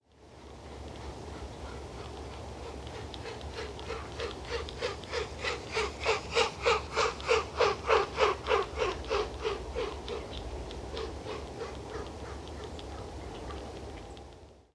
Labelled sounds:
Northern Raven (Corvus corax)
- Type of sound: wing beats
- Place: Bådahällan, Umeå Municipality, Västerbotten County, Sweden
- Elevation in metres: 0
- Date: 2022-12-07 09:00